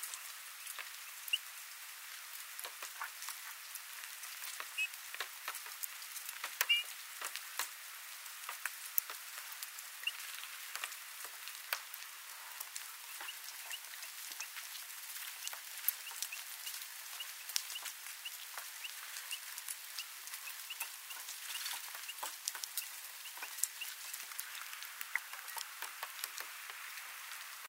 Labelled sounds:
Eurasian Bullfinch (Pyrrhula pyrrhula)
- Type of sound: call